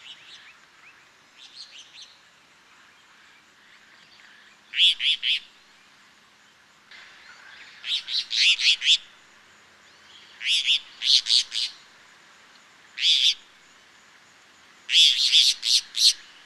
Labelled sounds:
Yellow-billed Shrike (Corvinella corvina)
- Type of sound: call